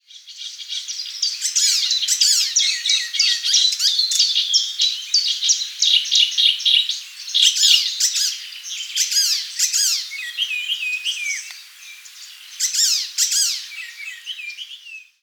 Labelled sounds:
Icterine Warbler (Hippolais icterina)
- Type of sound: song
- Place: Staupshaugen, Levanger, Nord-Trøndelag, Norway
- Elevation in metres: 20
- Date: 2014-05-29 08:00